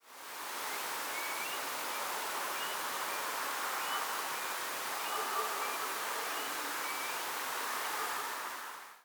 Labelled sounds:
Eurasian Stone-curlew (Burhinus oedicnemus)
- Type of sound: call
- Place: Santa Maria, Mato Santo Espírito(near Tavira), Tavira, Faro, Portugal
- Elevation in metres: 30
- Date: 2020-02-24 00:55